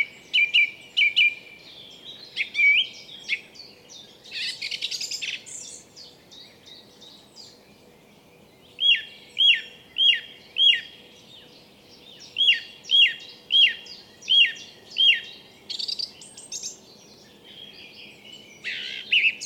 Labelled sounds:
Song Thrush (Turdus philomelos)
- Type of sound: song